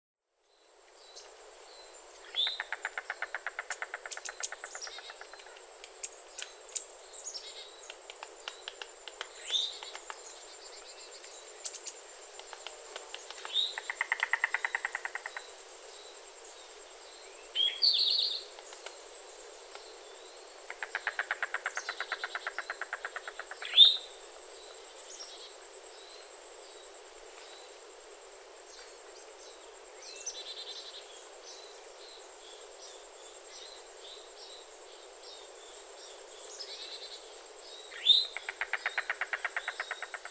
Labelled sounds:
Yellow-billed Cuckoo (Coccyzus americanus)
- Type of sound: call
- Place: Brendan T Byrne SF, NJ, United States
- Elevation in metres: 40
- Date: 2013-07-29 16:15